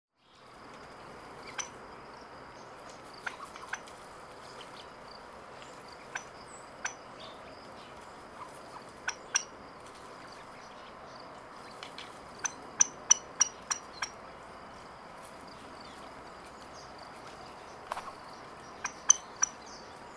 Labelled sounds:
Gambel's Quail (Callipepla gambelii)
- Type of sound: call
- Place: Salton Sea NWR headquarters, California, United States
- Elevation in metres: -70
- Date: 2019-08-03 07:57